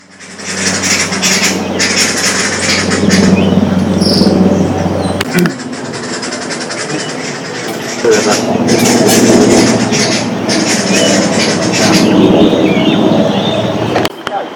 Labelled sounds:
Band-backed Wren (Campylorhynchus zonatus)
- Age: adult
- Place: Samaná, Caldas, Colombia
- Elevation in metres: 1200
- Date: 2020-08-02 08:00